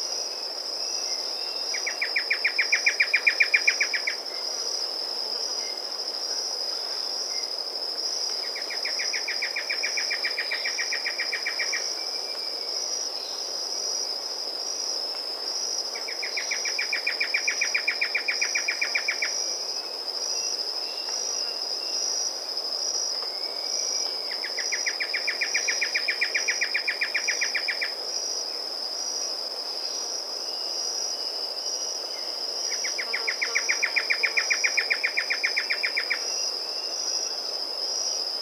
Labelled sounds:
Black-hooded Antwren (Formicivora erythronotos)
- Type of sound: song